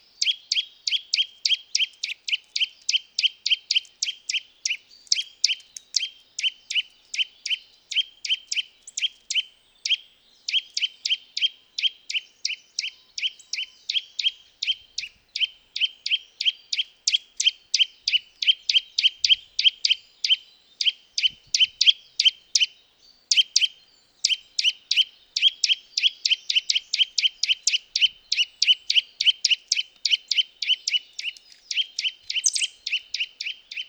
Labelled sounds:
Eurasian Nuthatch (Sitta europaea)
- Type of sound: call
- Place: Elorrio, Bizkaia., Spain
- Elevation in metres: 240
- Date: 2024-02-13 13:00